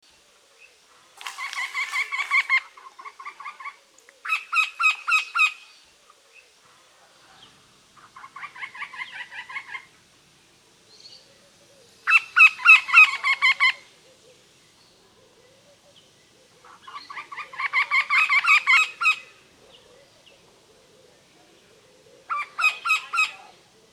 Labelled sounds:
Red-throated Wryneck (Jynx ruficollis)
- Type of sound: song
- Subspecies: aequatorialis
- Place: Simbo Resort, Lake Langano, Ethiopia
- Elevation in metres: 1600
- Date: 2014-12-28 08:00
- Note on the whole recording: natural vocalization; songs from the same birds as in XC267182, including some during interactions around the cavity in the tall snag